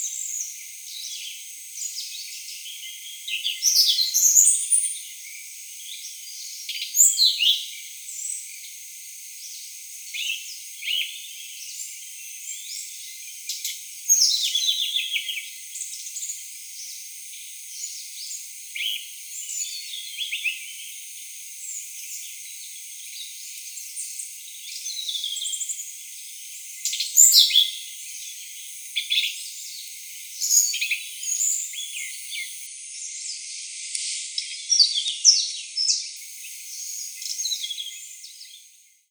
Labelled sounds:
Blue-throated Blue Flycatcher (Cyornis rubeculoides)
- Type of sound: call